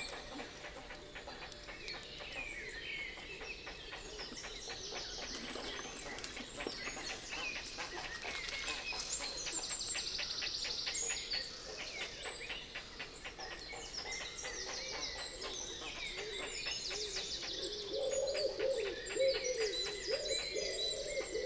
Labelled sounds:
Grey Heron (Ardea cinerea)